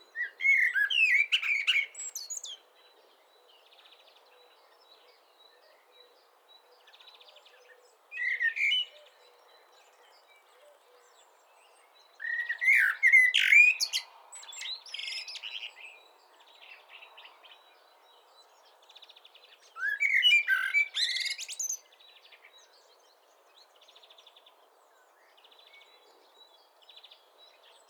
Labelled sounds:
Common Blackbird (Turdus merula)
- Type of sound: song